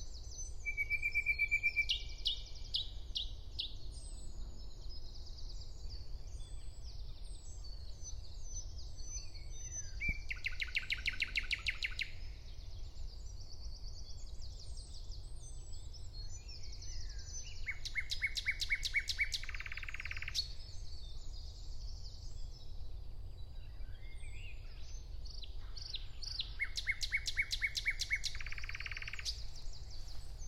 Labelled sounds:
Thrush Nightingale (Luscinia luscinia)
- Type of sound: song